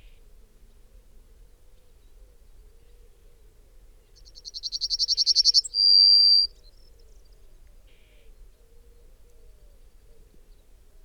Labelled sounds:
Yellowhammer (Emberiza citrinella)